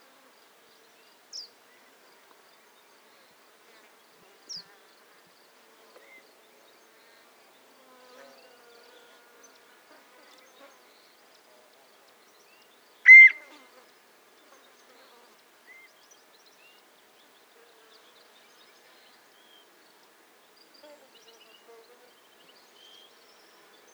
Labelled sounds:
Scaled Quail (Callipepla squamata)